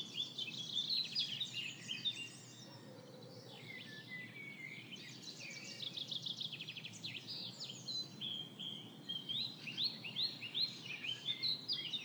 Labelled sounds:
Eurasian Blackcap (Sylvia atricapilla)